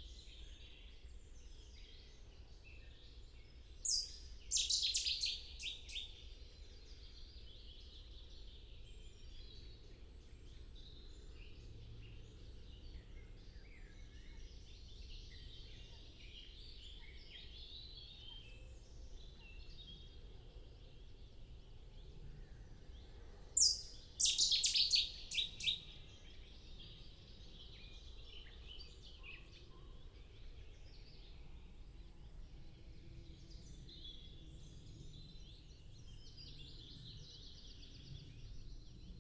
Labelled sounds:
Cetti's Warbler (Cettia cetti)
- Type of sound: song